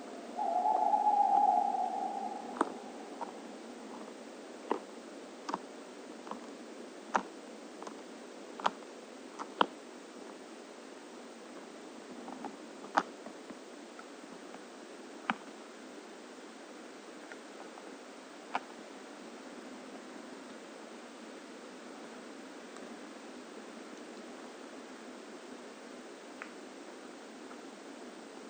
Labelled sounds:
Tawny Owl (Strix aluco)
- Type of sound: call